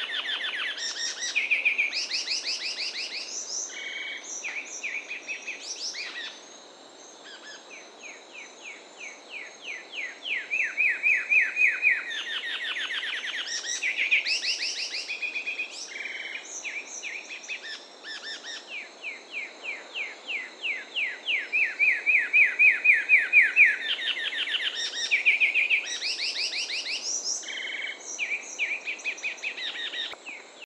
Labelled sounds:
Carmiol's Tanager (Chlorothraupis carmioli)